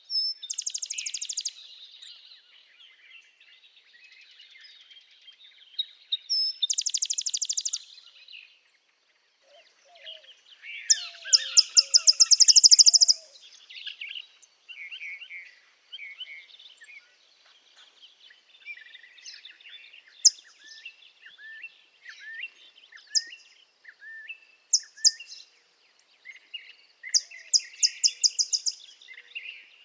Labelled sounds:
Rufous-winged Sparrow (Peucaea carpalis)
- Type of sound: song